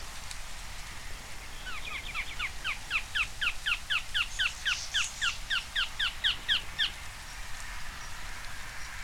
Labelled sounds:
Serra Antwren (Formicivora serrana)
- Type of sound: call, long call
- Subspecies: littoralis
- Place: Arraial do Cabo, Rio de Janeiro 0 -, Brazil
- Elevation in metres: 100
- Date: 2004-07-27 09:45